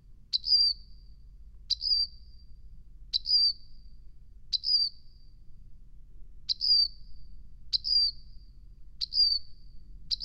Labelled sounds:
Rock Wren (Salpinctes obsoletus)
- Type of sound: call